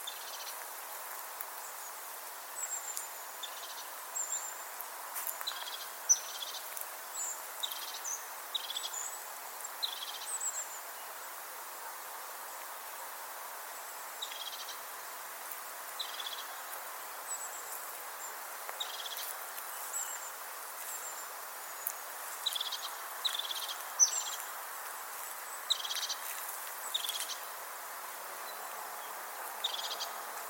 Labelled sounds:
European Crested Tit (Lophophanes cristatus)
- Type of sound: call
- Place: Pinhal da Gelfa (near Vila Praia de Âncora), Caminha, Viana do Castelo, Portugal
- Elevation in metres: 10
- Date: 2021-12-18 17:25